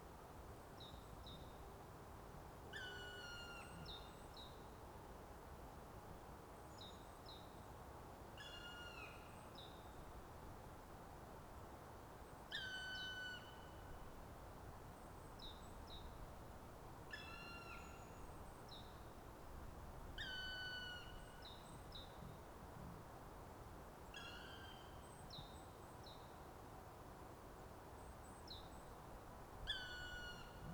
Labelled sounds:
Black Woodpecker (Dryocopus martius)
- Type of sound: call
- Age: adult
- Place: Gmina Rydzyna (near Kłoda), leszczyński, Wielkopolskie, Poland
- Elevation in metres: 90
- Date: 2021-02-25 15:51
- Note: Edge of coniferous forest adjacent to meadow complex in small river valley. 2 birds. Recorder Zoom H1N